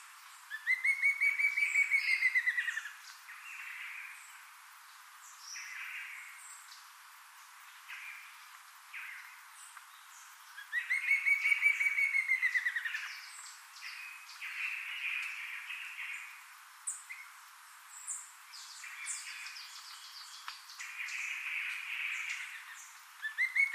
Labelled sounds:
Spot-breasted Antvireo (Dysithamnus stictothorax)
- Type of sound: song
- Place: Green Trail, Reserva Ecológica de Guapiaçu, RJ, Brazil
- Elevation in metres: 170
- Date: 2015-08-20 10:00